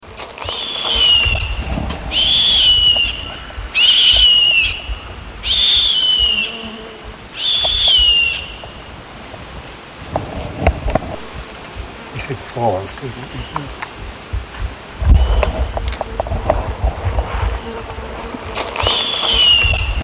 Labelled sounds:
Grey-backed Hawk (Pseudastur occidentalis)
- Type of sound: song?
- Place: El Cruce, Tumbes National Reserve, Peru
- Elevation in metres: 550
- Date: 2004-11-29 09:15